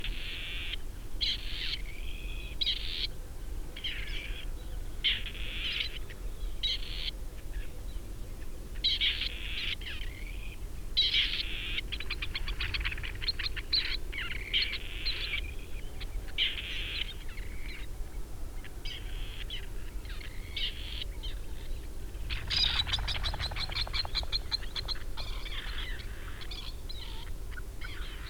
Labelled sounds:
Grey Partridge (Perdix perdix)
- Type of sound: call, flight call
- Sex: male
- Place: Ryedale District (near Helperthorpe), North Yorkshire, England, United Kingdom
- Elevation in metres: 80
- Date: 2012-01-29 07:08
- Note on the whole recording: Grey partridge calling ... not filtered ... parabolic reflector ... a number of parties in the area